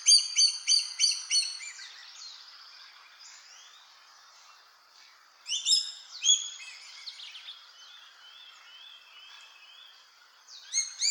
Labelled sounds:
Common Black Hawk (Buteogallus anthracinus)
- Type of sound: song